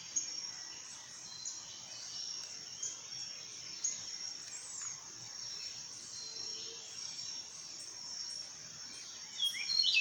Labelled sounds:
Rufous-breasted Wren (Pheugopedius rutilus)
- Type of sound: song